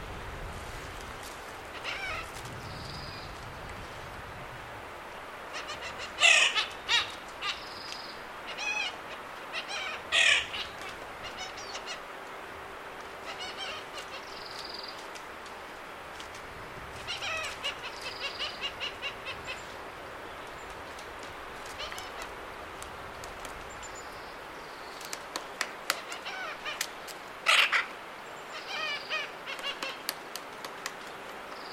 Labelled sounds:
Magellanic Woodpecker (Campephilus magellanicus)
- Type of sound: call